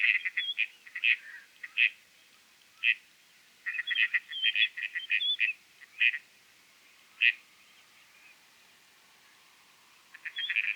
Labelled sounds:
Gadwall (Mareca strepera)